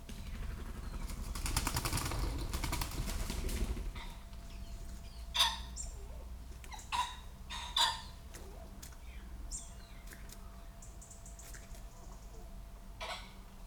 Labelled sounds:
Common Pheasant (Phasianus colchicus)